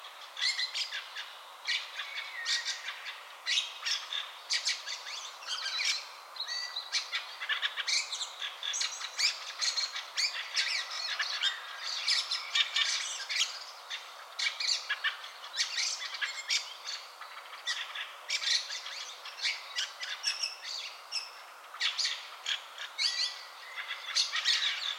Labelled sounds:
Fieldfare (Turdus pilaris)
- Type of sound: song
- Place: Frankfurt am Main, Darmstadt, Hessen, Germany
- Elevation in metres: 130
- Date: 2020-04-07 06:00